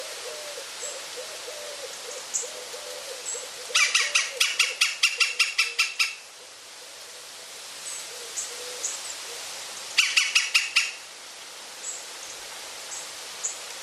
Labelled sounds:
European Green Woodpecker (Picus viridis)
- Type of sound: call
- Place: Pléhédel, Côtes-d'Armor, Bretagne, France
- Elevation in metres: 90
- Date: 2020-08-30 11:30
- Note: Feeds on figs